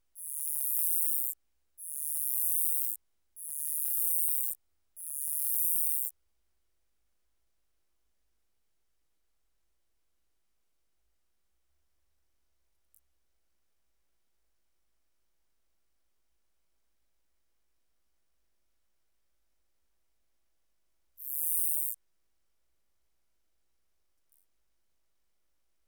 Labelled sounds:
Rough Saddle Bush-cricket (Uromenus rugosicollis)
- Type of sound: calling song
- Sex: male
- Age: adult
- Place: Fillols, Canigou (Camping les Sauterelles), Pyrenees Orientales, France
- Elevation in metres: 850
- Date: 1996-08-24 22:20
- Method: studio recording
- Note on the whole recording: Individual: a+c, line, ind.a links, ind.c rechts (verwisseld?), eind te hard, 22°C, setting:4, social: mm